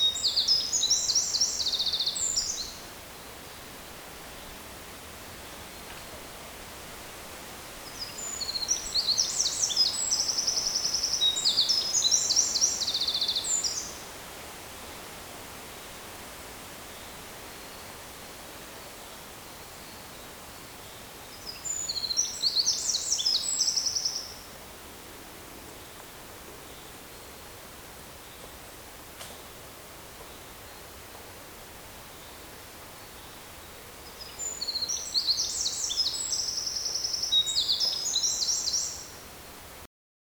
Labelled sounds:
Eurasian Wren (Troglodytes troglodytes)
- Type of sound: song